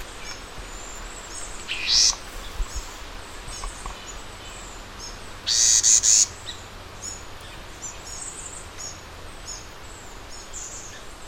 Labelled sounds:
Bewick's Wren (Thryomanes bewickii)
- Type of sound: call